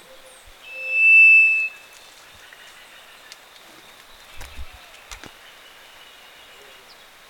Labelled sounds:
Rufous-throated Solitaire (Myadestes genibarbis)
- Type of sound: song
- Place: Zapotén, Independencia, Dominican Republic
- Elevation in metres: 1400
- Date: 2012-03-19